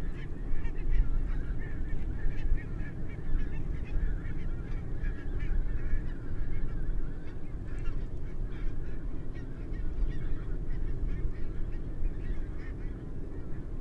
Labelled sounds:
Pink-footed Goose (Anser brachyrhynchus)